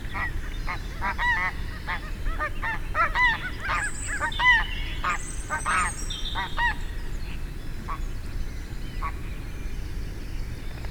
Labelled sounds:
Greylag Goose (Anser anser)
- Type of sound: call
- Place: Dervaig, Argyll and Bute, United Kingdom
- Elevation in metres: 0
- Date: 2013-04-17 06:26
- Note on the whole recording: Greylag goose calls ... not filtered ... parabolic ... time edited from longer recording